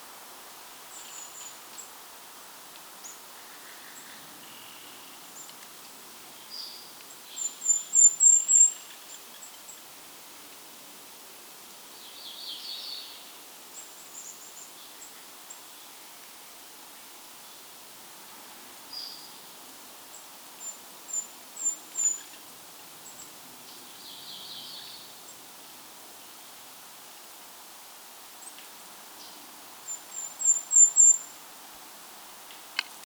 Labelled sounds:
Golden-crowned Kinglet (Regulus satrapa)
- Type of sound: song